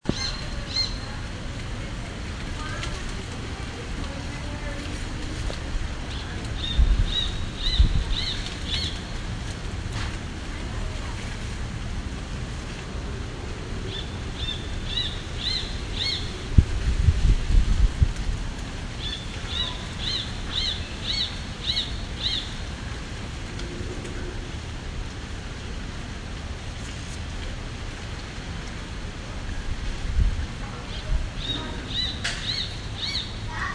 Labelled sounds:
Roadside Hawk (Rupornis magnirostris)
- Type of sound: call
- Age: juvenile
- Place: São Paulo, São Paulo, São Paulo, Brazil
- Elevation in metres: 800
- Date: 2020-12-30 13:30
- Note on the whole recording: Recording equipment: iPhone 6x with external Shure MV5 microphone, SpectrumView app